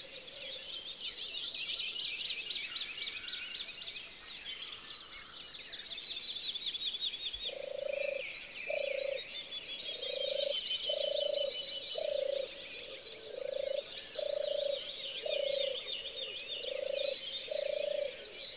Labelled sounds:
European Turtle Dove (Streptopelia turtur)
- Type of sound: song